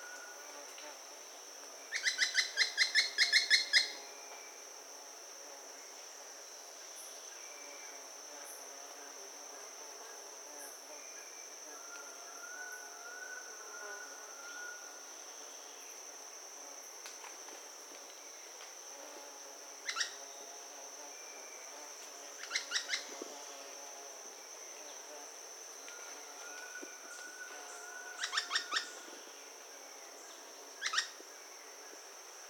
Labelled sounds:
Buff-throated Tody-Tyrant (Hemitriccus rufigularis)